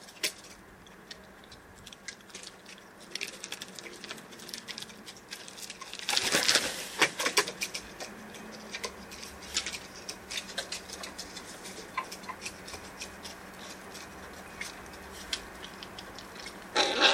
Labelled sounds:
Hooded Crow (Corvus cornix)